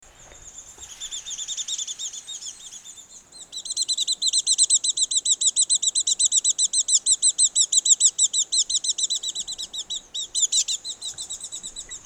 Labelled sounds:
Small Lifou White-eye (Zosterops minutus)
- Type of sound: call
- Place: We antenna road, Lifou, France
- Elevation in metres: 70
- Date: 2015-12-21 16:40
- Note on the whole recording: natural vocalization; calls from a small flock of birds moving along the edge of dense forest on a very rocky hillside